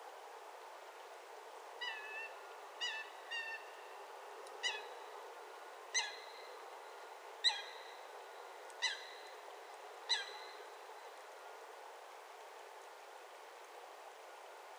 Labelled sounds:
Eurasian Coot (Fulica atra)
- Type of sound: flight call, nocturnal flight call
- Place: Courbe de l'Orne (near Feuguerolles-Bully), Calvados, Normandy, France
- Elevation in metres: 10
- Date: 2024-03-06 21:59